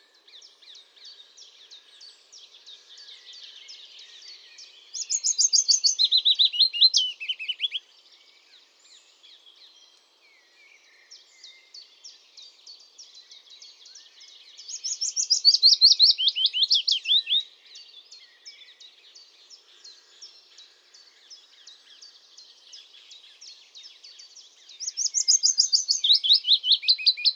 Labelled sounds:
Willow Warbler (Phylloscopus trochilus)
- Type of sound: song